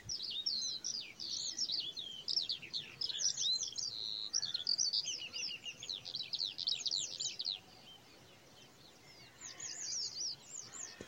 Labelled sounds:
Eurasian Skylark (Alauda arvensis)
- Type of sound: song
- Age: adult
- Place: Donja Bebrina, Općina Klakar, Brodsko-posavska županija, Croatia
- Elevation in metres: 80
- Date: 2021-07-02 06:30